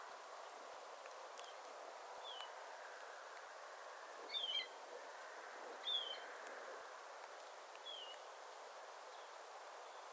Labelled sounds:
Grey Plover (Pluvialis squatarola)
- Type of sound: nocturnal flight call
- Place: Kerlouan, France
- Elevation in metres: 10
- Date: 2023-11-23 00:00
- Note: presumed Grey Plover ?